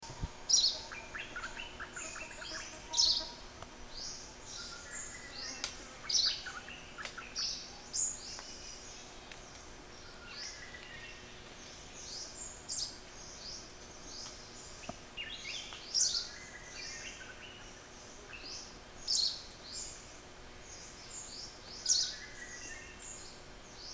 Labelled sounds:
Two-barred Warbler (Phylloscopus plumbeitarsus)
- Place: Sangkrous Preychheu Community Forest, Cambodia
- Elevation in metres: 60
- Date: 2010-11-13 15:30
- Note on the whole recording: Bird was not seen - in high canopy